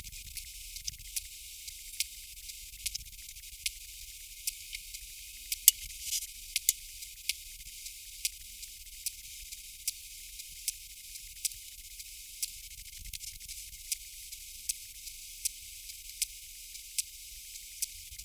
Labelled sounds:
Poecilimon pergamicus
- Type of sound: calling song
- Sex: male
- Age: adult
- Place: Lesbos/Mytilini, Moria (aqueduct), Greece
- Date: 1993-05-28
- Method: studio recording
- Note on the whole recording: Filename: pope9315.wav; tape no.: U51/93g